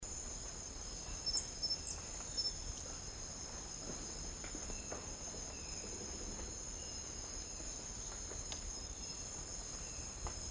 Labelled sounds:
Purple-chested Hummingbird (Polyerata rosenbergi)
- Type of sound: song
- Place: 17km NW Pedro Vicente Maldonado, Pichincha, Ecuador
- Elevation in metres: 300
- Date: 1997-07-12 06:30
- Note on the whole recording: Natural singing from male about 7m up in midstory of humid forest. Dark green back, blackish tail, white vent, gray underparts, green and blue gorget and breast seen. Recorded simultaneously by Paul Coopmans (who IDed it at the time)